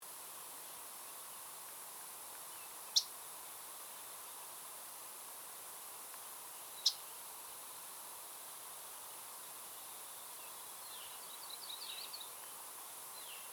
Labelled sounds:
Audubon's Warbler (Setophaga auduboni)
- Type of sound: call
- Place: Chicken Creek, Pine Forest Range, Humboldt County, Nevada, United States
- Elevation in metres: 2100
- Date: 2019-07-04 06:00